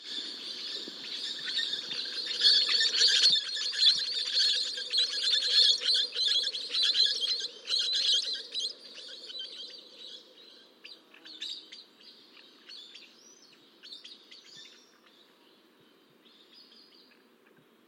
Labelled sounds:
Rusty-faced Parrot (Hapalopsittaca amazonina)
- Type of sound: call
- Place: Onzaga road near Soata, Boyaca, Colombia
- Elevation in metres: 2700
- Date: 2017-01-19 08:00